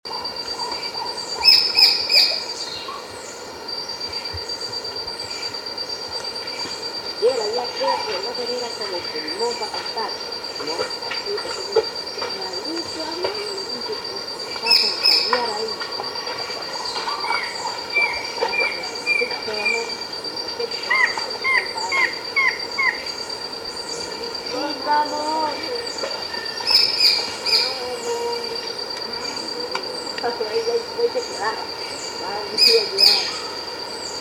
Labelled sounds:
Black-billed Treehunter (Thripadectes melanorhynchus)